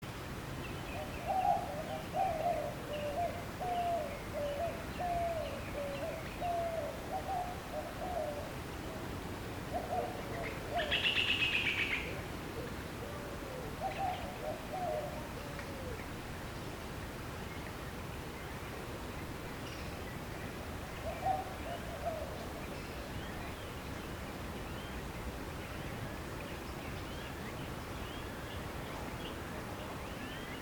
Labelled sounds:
White-winged Dove (Zenaida asiatica)
- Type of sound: song
- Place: Puerto Plata, Dominican Republic
- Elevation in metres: 60
- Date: 2015-01-24 16:00